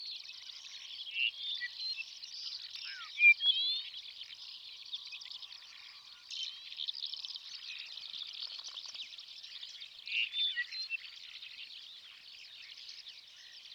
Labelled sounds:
Dupont's Lark (Chersophilus duponti)
- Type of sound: song
- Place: Campo de Belchite (near Codo), Zaragoza, Aragon, Spain
- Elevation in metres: 260
- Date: 2022-05-18 06:00